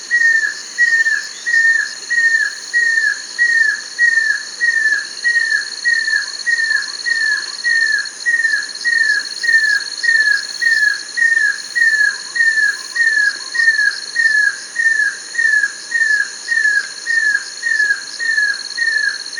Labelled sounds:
Black-throated Wren-Babbler (Turdinus atrigularis)
- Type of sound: song